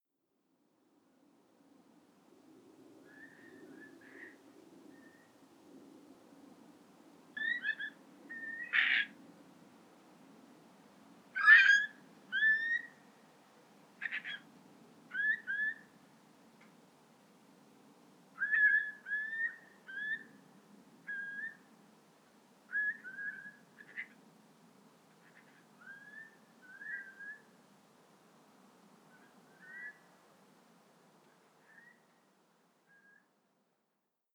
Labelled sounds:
Eurasian Curlew (Numenius arquata)
- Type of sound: flight call
- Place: Arnhem, Arnhem, Gelderland, Netherlands
- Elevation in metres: 10
- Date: 2017-09-29 05:56